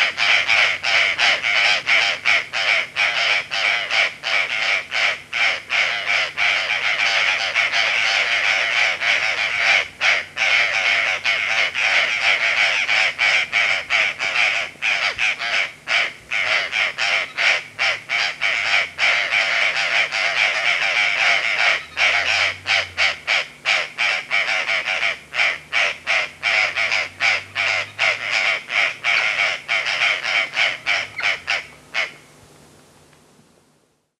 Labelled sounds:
Purplish Jay (Cyanocorax cyanomelas)
- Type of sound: song